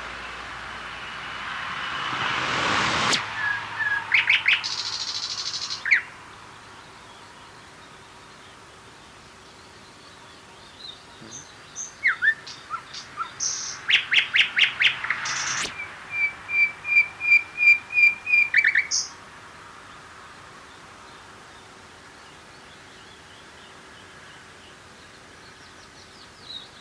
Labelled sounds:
Thrush Nightingale (Luscinia luscinia)
- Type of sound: song